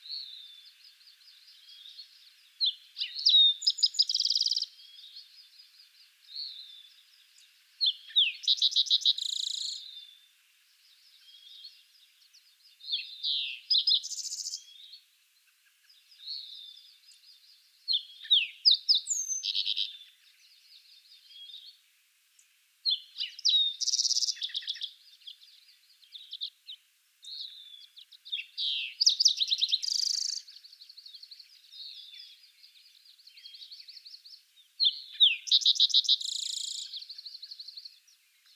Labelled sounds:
Green-tailed Towhee (Pipilo chlorurus)
- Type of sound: dawn song